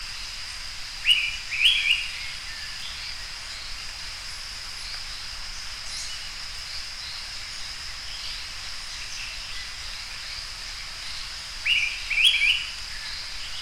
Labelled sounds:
Araripe Manakin (Antilophia bokermanni)
- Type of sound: song
- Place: Arajara, Ceará, Brazil
- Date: 2004-01-29 16:30
- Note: ID certainty 100%. (Archiv. tape 304 side B track 14 seq. A)